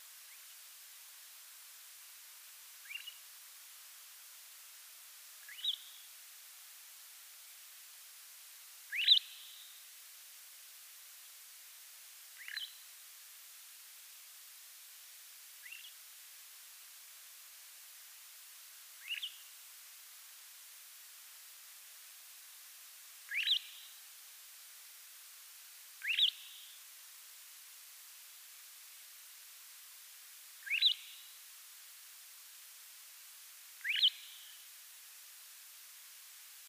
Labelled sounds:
LeConte's Thrasher (Toxostoma lecontei)
- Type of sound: call